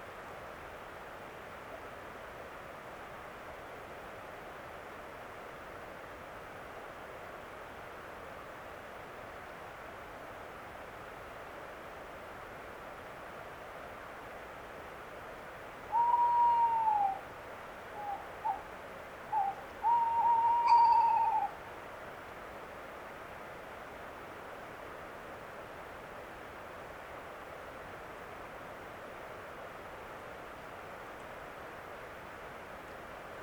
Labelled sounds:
Tawny Owl (Strix aluco)
- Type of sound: song